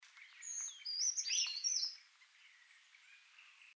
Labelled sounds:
Brown Creeper (Certhia americana)
- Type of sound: song
- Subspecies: albescens
- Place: South Fork Cave Creek Canyon, Chiricahua Mountains, Cochise County, Arizona, United States
- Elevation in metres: 1500
- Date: 2016-05-22 06:12
- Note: took off after one song